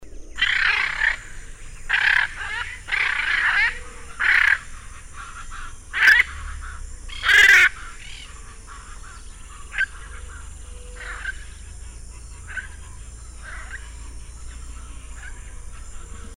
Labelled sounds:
Hyacinth Macaw (Anodorhynchus hyacinthinus)
- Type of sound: flight call
- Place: Pousada Araras, Pantanal, MT, Brazil
- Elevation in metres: 120
- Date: 2003-12-04 07:08
- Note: seasonally flooded pasture and gallery woodland - 3 birds in flight